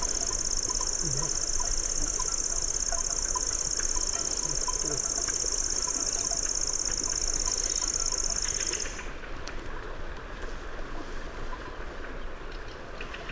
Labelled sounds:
Lanceolated Warbler (Locustella lanceolata)
- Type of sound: song